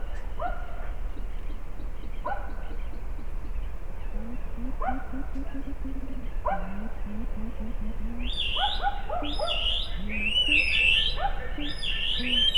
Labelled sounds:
Plumbeous Rail (Pardirallus sanguinolentus)
- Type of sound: song
- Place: Bioacoustic monitoring station. Urban Wetland: Angachilla. Valdivia, Los Rios., Chile
- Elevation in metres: 10
- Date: 2020-05-20 12:00